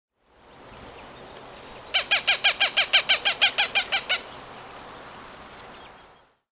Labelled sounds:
Cooper's Hawk (Accipiter cooperii)
- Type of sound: call
- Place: Bird and Butterfly Garden, Tijuana River Valley Regional Park, San Diego Co, California, United States
- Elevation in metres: 10
- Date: 2019-10-01 08:26